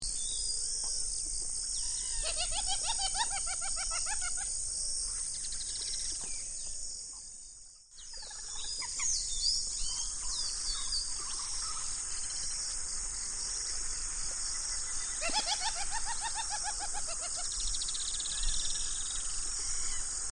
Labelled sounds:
Wattled Jacana (Jacana jacana)
- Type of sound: call
- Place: Reserva Ecológica de Guapi Açu (REGUA), RJ, Brazil
- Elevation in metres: 30
- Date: 2011-11-12 07:45
- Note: A few assorted whinnies and giggles. At the wetland pond near the volunteer dorms and lodge